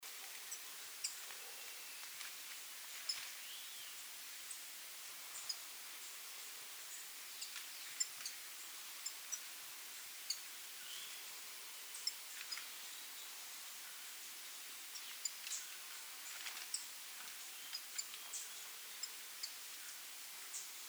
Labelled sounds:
Common Bush Tanager (Chlorospingus flavopectus)
- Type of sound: call, song
- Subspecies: ponsi
- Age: adult
- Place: Manaure, Cesar, Colombia
- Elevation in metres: 1900
- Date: 2022-11-12 06:33